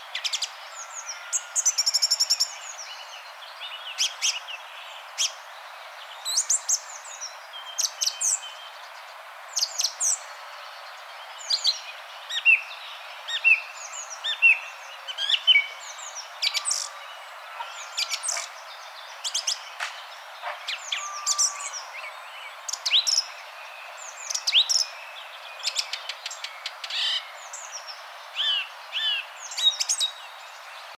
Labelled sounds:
Song Thrush (Turdus philomelos)
- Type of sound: song